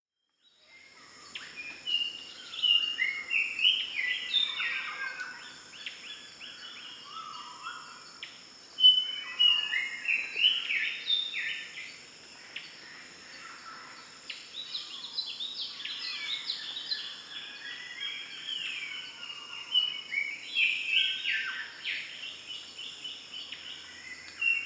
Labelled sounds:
Grey Whistler (Pachycephala simplex)
- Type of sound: song
- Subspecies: peninsulae
- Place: Cook's Hut Camping Area, Iron Range National Park, Queensland, Australia
- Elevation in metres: 40
- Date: 2018-08-29 07:00